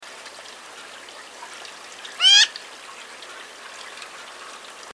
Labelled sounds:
Black-billed Magpie (Pica hudsonia)
- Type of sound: call
- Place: Colorado (near McClave), Bent County, Colorado, United States
- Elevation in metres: 1200
- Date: 2015-04-18 11:53